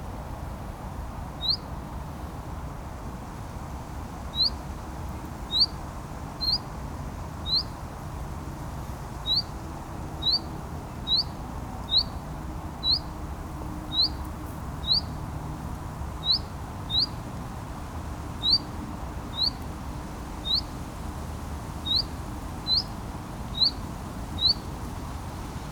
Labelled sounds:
Common Redstart (Phoenicurus phoenicurus)
- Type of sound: call